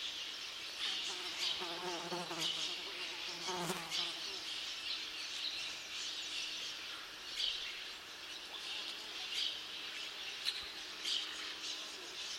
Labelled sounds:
American Cliff Swallow (Petrochelidon pyrrhonota)